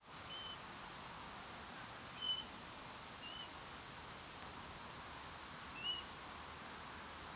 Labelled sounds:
European Golden Plover (Pluvialis apricaria)
- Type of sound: nocturnal flight call
- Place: Rheden, Rheden, Gelderland, Netherlands
- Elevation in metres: 10
- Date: 2019-11-22 23:50
- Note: during night recording in garden